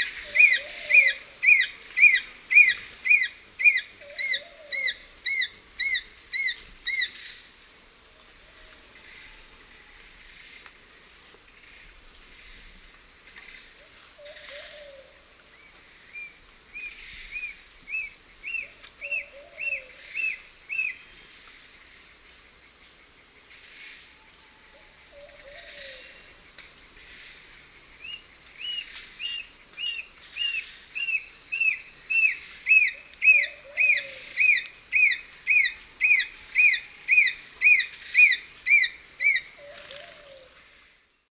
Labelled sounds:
Brown Nunlet (Nonnula brunnea)
- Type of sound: song